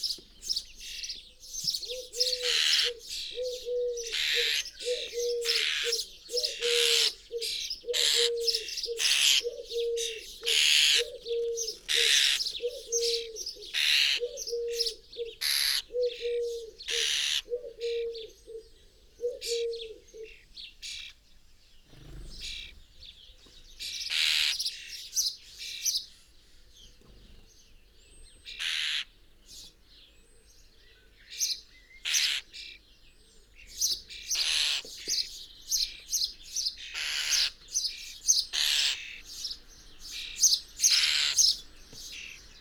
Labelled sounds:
Common Starling (Sturnus vulgaris)
- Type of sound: call